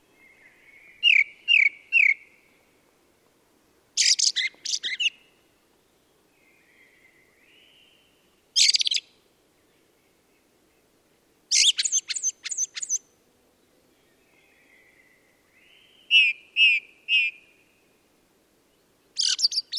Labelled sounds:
Ring Ouzel (Turdus torquatus)
- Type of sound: song
- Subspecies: alpestris
- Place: Staré Město, Šumperk District, Olomouc Region, Czech Republic
- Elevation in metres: 1000
- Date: 2015-04-30 20:30